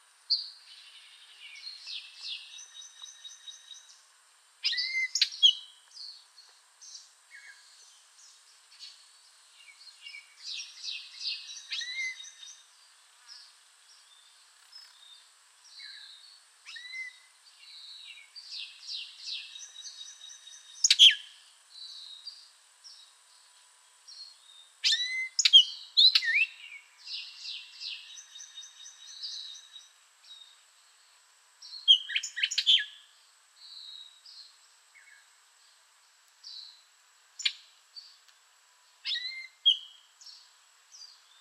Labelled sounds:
Hooded Oriole (Icterus cucullatus)